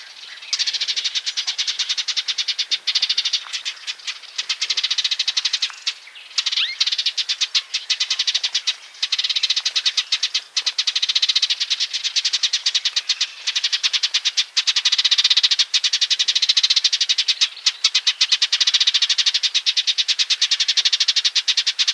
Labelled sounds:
Melodious Warbler (Hippolais polyglotta)
- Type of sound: alarm call